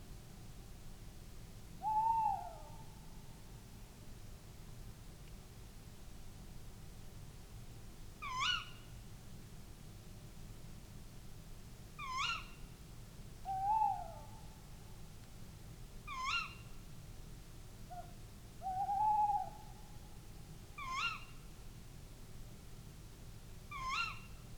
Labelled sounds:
Tawny Owl (Strix aluco)
- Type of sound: call, song
- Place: Ryedale District (near Helperthorpe), North Yorkshire, England, United Kingdom
- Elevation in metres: 70
- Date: 2020-04-29 02:16